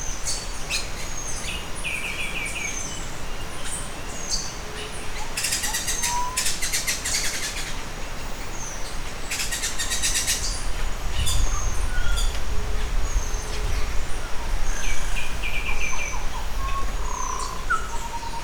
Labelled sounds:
Rufous-and-white Wren (Thryophilus rufalbus)
- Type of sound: song